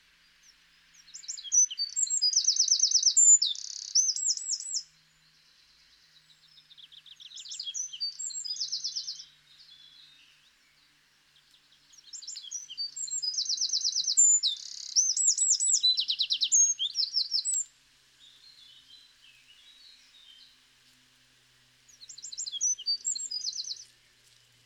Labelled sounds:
Eurasian Wren (Troglodytes troglodytes)
- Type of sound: song
- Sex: male
- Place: Arzano, Finistère, Bretagne, France
- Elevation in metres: 60
- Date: 2017-04-29 10:00
- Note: Zoom H6 XLR - Parabole Wildtronics